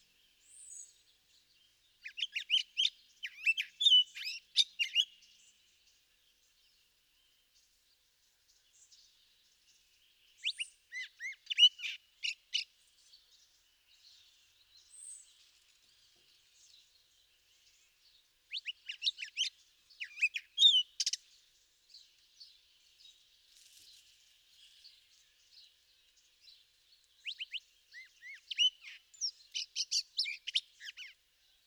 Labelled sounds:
Curve-billed Thrasher (Toxostoma curvirostre)
- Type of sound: song